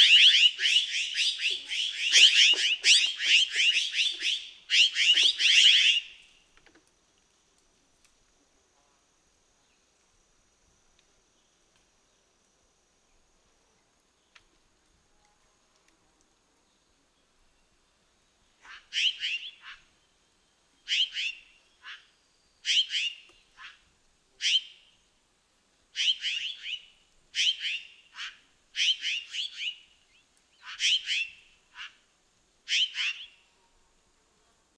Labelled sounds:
Transvolcanic Jay (Aphelocoma ultramarina)
- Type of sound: call